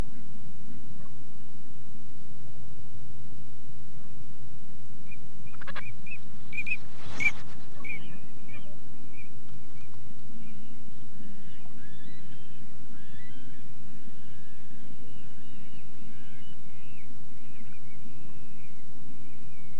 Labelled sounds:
Eurasian Teal (Anas crecca)
- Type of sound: nocturnal flight call
- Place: Tacumshane, Wexford, County Wexford, Ireland
- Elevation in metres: 0
- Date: 2022-03-06 21:00